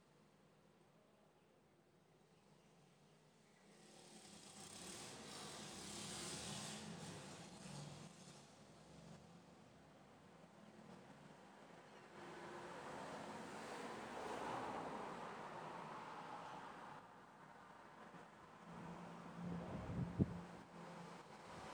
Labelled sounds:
Common Myna (Acridotheres tristis)
- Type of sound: song